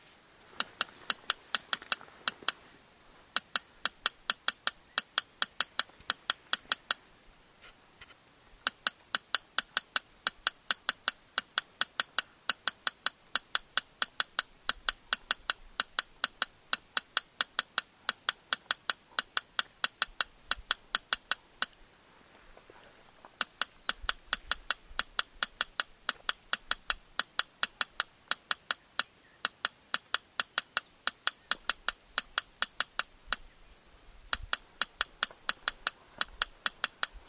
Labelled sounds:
Yellow Rail (Coturnicops noveboracensis)
- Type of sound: Clicking
- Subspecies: noveboracensis
- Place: Invermay No. 305 (near Invermay), Division No. 9, Saskatchewan, Canada
- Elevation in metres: 550
- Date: 2013-06-11 01:24
- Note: Same individual as XC138316 Recorded with portable Sony IC Recorder (ICD-PX312)